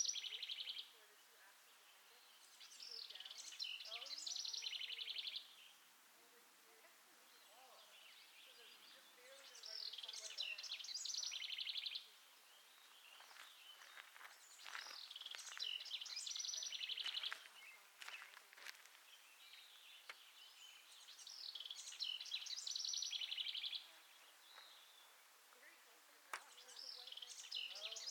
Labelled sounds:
House Wren (Troglodytes aedon)
- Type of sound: song